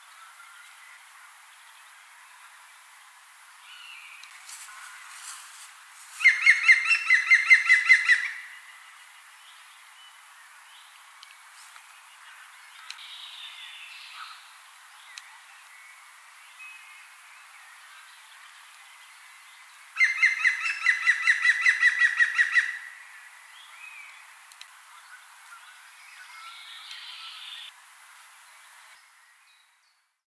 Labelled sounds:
European Green Woodpecker (Picus viridis)